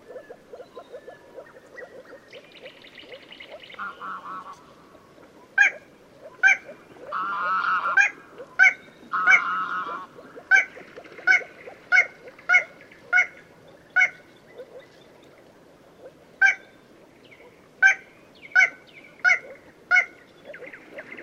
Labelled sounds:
Little Crake (Zapornia parva)
- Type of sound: song